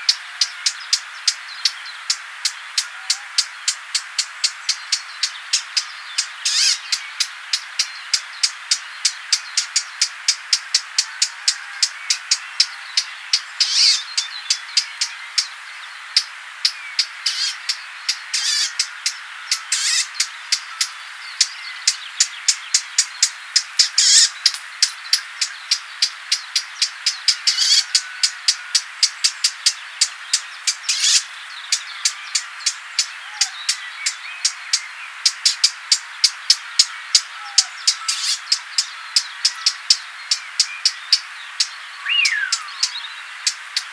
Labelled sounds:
Eurasian Blackcap (Sylvia atricapilla)
- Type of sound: alarm call